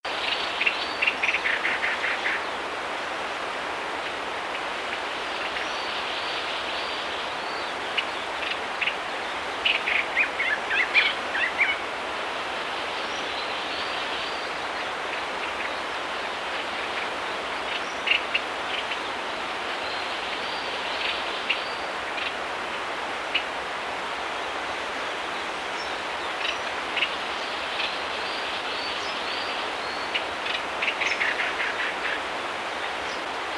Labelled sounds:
Placid Greenbul (Phyllastrephus placidus)
- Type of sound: song
- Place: Kisinga Rugaro Forest Reserve (aka - Kisinga Lugano), Tanzania
- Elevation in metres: 1770
- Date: 1992-01-30 06:32